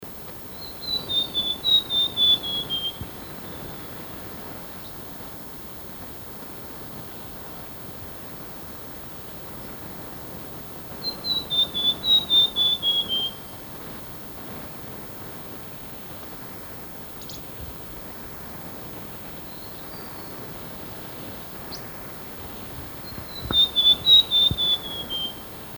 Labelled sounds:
Brown Fulvetta (Alcippe brunneicauda)
- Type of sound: song
- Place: Tapan Road, West Sumatra, Sumatra, Indonesia
- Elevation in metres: 500